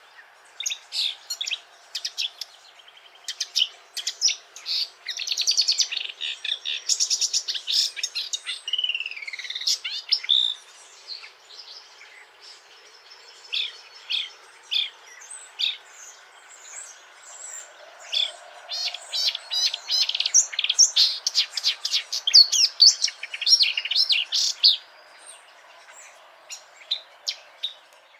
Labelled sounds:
Marsh Warbler (Acrocephalus palustris)
- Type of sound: song